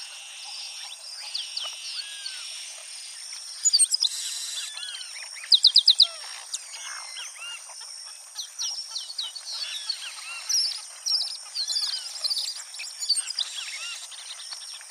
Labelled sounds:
Chestnut-capped Blackbird (Chrysomus ruficapillus)
- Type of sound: song